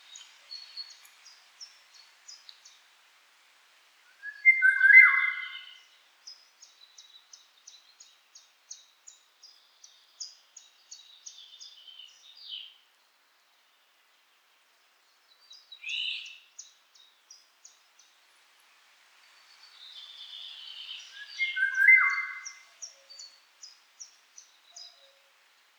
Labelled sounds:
Eurasian Golden Oriole (Oriolus oriolus)